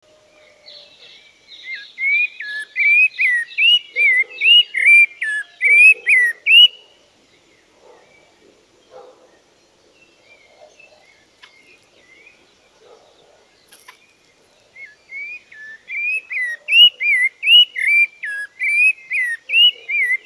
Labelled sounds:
Rufous-bellied Thrush (Turdus rufiventris)
- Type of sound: song
- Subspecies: rufiventris
- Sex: male
- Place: Pelotas, Pelotas, Rio Grande do Sul, Brazil
- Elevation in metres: 10
- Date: 2015-11-10 06:00